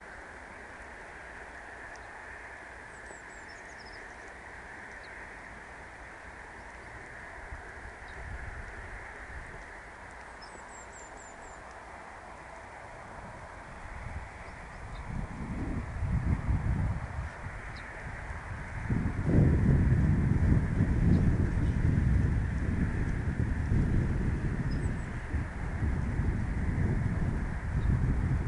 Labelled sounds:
Ortolan Bunting (Emberiza hortulana)
- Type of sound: flight call
- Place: Hochfläche östlich Hochdorf an der Enz bei Ludwigsburg, Baden-Württemberg, Germany
- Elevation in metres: 340
- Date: 2017-08-31 08:45